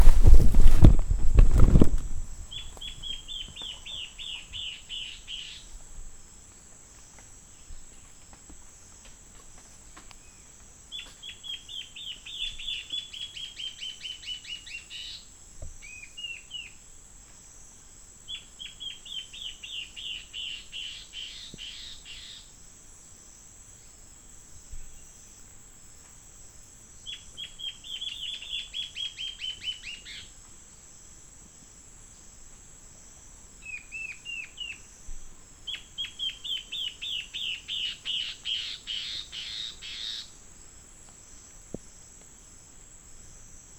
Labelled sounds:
Peruvian Warbling Antbird (Hypocnemis peruviana)
- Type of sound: song
- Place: Brazil
- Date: 2009-04-14
- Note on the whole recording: track T2090